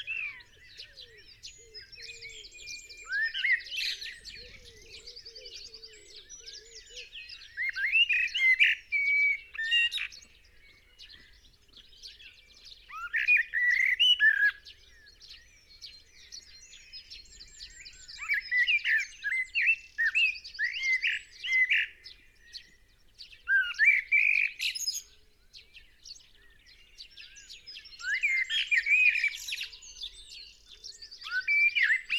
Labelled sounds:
Common Blackbird (Turdus merula)
- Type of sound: song